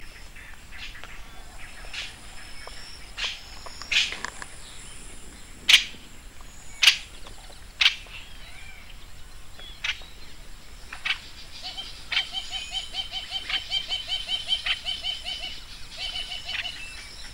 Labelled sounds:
Ringed Kingfisher (Megaceryle torquata)